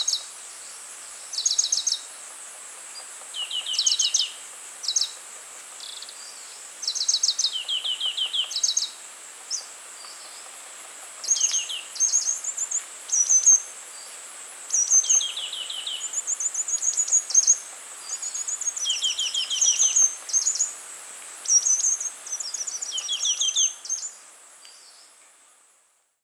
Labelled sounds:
Fire-capped Tit (Cephalopyrus flammiceps)